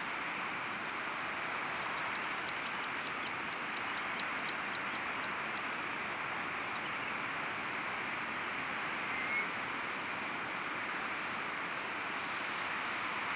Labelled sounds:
European Rock Pipit (Anthus petrosus)
- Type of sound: flight call